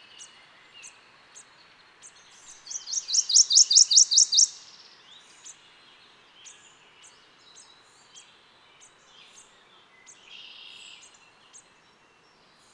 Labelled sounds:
Prothonotary Warbler (Protonotaria citrea)